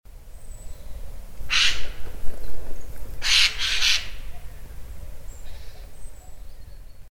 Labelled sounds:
Eurasian Jay (Garrulus glandarius)
- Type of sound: alarm call
- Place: Forest at Subotica Sands (near Kelebija), Severnobački okrug, Vojvodina, Serbia
- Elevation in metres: 140
- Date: 2018-02-04 14:16